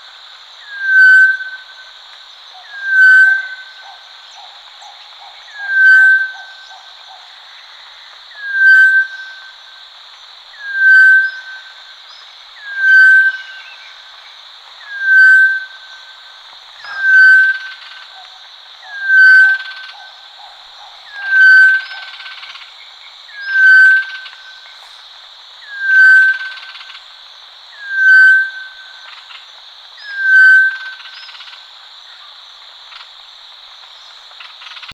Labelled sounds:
East Coast Boubou (Laniarius sublacteus)
- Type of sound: song